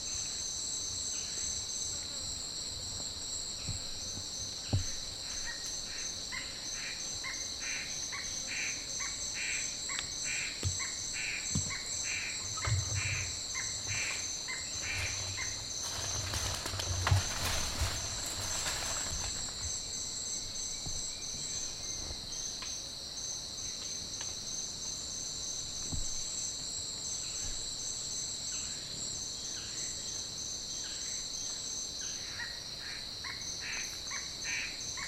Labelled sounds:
Grey Antbird (Cercomacra cinerascens)